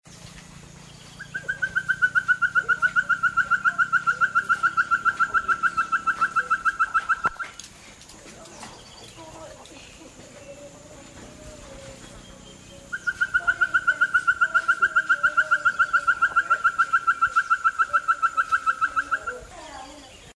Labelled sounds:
Pacific Pygmy Owl (Glaucidium peruanum)
- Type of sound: song
- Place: El Airo, Espindola, Loja, Ecuador
- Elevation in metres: 1800
- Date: 2013-01-10 17:35
- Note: Is the same bird of XC118279